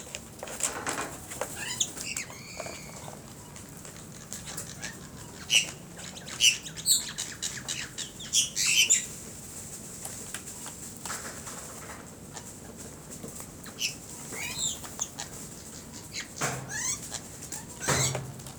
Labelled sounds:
Australian White Ibis (Threskiornis molucca)
- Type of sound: call